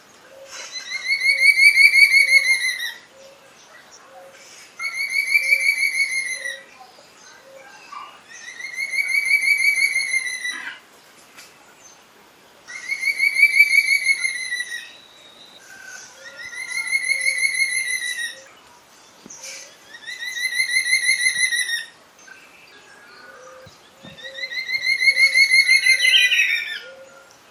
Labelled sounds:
Red-billed Scythebill (Campylorhamphus trochilirostris)
- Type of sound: song
- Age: adult
- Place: Reserva do Setor Sítio de Recreio Caraíbas-Goiânia, Goiás, Brazil
- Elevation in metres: 750
- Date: 2020-03-29 9:39